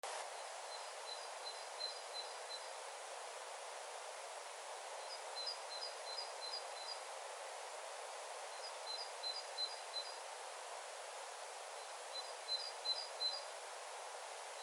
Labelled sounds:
Great Tit (Parus major)
- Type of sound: call, song
- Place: augsburg-siebentischwald-ehem. behringer hof, Germany
- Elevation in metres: 500
- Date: 2017-03-10 13:00